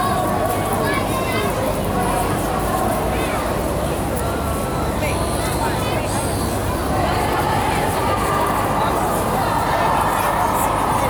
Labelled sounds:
Silver Gull (Chroicocephalus novaehollandiae)
- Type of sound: call